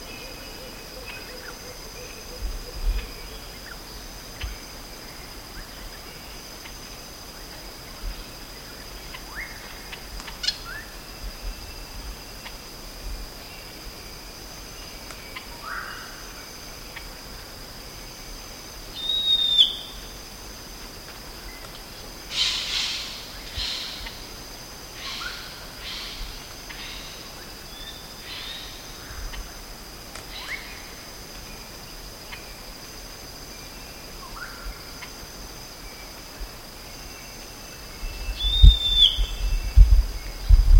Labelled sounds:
Buru Golden Bulbul (Hypsipetes mysticalis)
- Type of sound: song